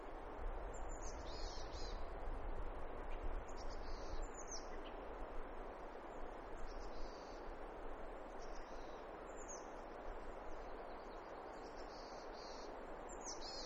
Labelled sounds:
Boreal Chickadee (Poecile hudsonicus)
- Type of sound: call
- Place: Walker Lake North, Alaska, United States
- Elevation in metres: 214
- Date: 2014-07-08